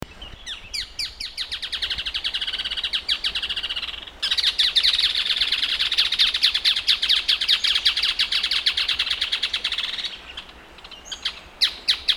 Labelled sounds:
Striated Softtail (Thripophaga macroura)
- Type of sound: song
- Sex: female, male
- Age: adult
- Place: Mata do Charme, Boa Nova-BA, Bahia, Brazil
- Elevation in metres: 800
- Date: 2022-09-19 06:00